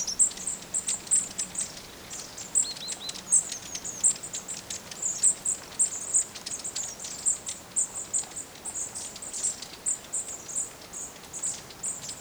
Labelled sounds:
Long-tailed Tit (Aegithalos caudatus)